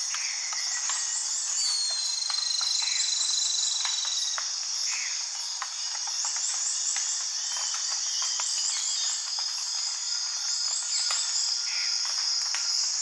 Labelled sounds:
White-chested Puffbird (Malacoptila fusca)
- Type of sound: song